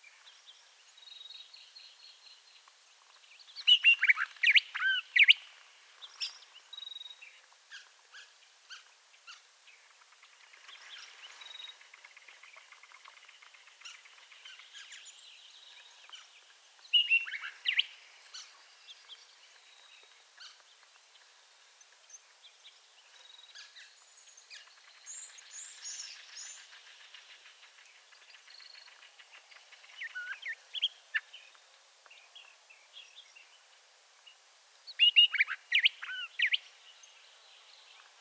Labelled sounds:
Curve-billed Thrasher (Toxostoma curvirostre)